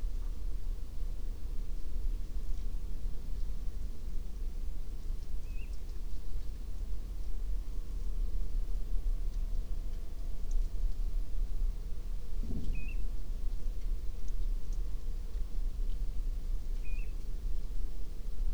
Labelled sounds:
Common Ringed Plover (Charadrius hiaticula)
- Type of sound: call, flight call, nocturnal flight call
- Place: Rosslare Harbour, Wexford, County Wexford, Ireland
- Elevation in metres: 20
- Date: 2023-08-26 01:00